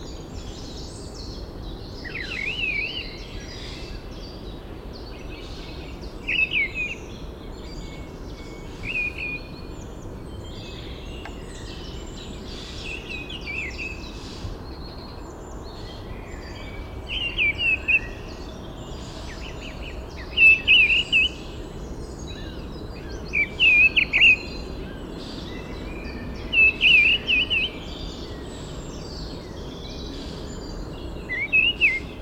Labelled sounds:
Mistle Thrush (Turdus viscivorus)
- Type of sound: song